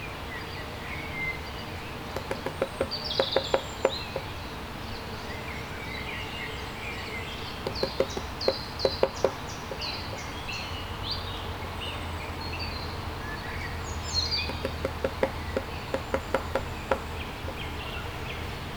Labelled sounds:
Great Spotted Woodpecker (Dendrocopos major)
- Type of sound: pecking
- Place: Gemeinde Schlins (near Schlins), Feldkirch, Vorarlberg, Austria
- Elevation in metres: 550
- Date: 2021-04-11 10:30
- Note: the Great Spotted Woodpecker reguarly comes to the birch tree to feed on the sape of the tree, by pecking into the tree ("Ringeln"), from time to time all species of Tits present in our garden are coming to drink this sape too; from recording in our beautiful natural garden at the edge of woodland, ZOOM H4n Pro + NTG1 on a tripode next to an old flowering fruit tree ("Mirabellenbaum"), on a beautiful spring day, in the afternoon a bit windy, from time to time watching the birds from our balcony